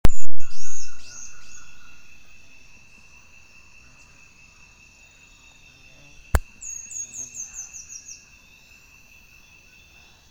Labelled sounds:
White-eyed Stipplethroat (Epinecrophylla leucophthalma)
- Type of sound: ? song
- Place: Peru
- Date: 2008-11-14